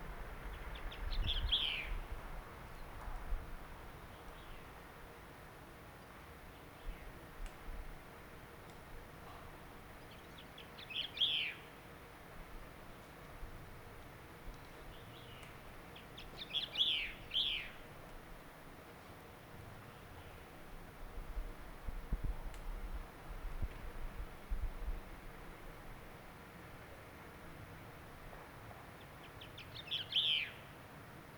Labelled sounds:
Tenerife Blue Chaffinch (Fringilla teydea)
- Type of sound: call
- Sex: male
- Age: adult
- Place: Zona Recreativa de las Lajas (Vilaflor), Santa Cruz de Tenerife, Canarias, Spain
- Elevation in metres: 2100
- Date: 2023-02-20 10:00